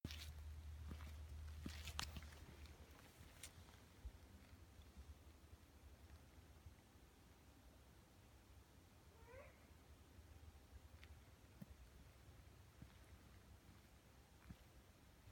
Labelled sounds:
Great Horned Owl (Bubo virginianus)
- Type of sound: call
- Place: Sharon (near Stoughton), Norfolk County, Massachusetts, United States
- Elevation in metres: 60
- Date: 2017-01-02 05:30